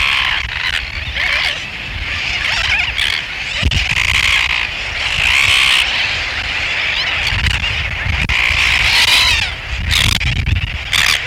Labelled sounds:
Sooty Tern (Onychoprion fuscatus)
- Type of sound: pandemonium
- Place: Cook Isle, Kiritimati, Kiribati
- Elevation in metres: 0